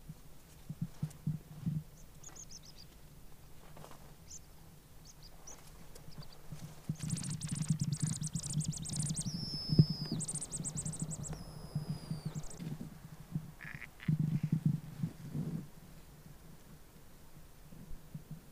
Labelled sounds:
Caucasian Grouse (Lyrurus mlokosiewiczi)